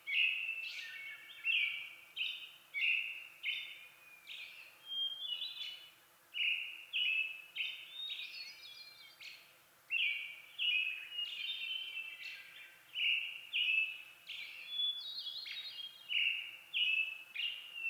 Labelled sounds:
American Robin (Turdus migratorius)